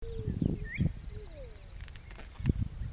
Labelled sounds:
Lesser Roadrunner (Geococcyx velox)
- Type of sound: song
- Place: Laguna El Pedregal, Honduras
- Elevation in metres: 1500
- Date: 2018-04-28 09:30